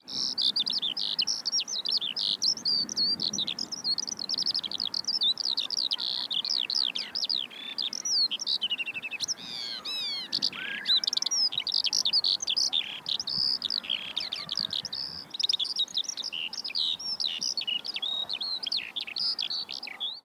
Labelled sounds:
Eurasian Skylark (Alauda arvensis)
- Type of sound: song
- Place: Borough of Colchester (near Great Wigborough), Essex, England, United Kingdom
- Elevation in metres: 20
- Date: 2017-04-07 11:00
- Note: Bird singing in flight. Short recording. There are some children in the background. Recorded at the Essex Wildlife Trust reserve at Abberton Reservoir